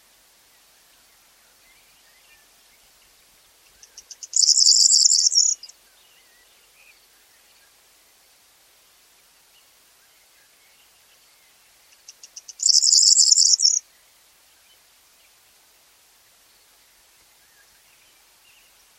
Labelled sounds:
Corn Bunting (Emberiza calandra)
- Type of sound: song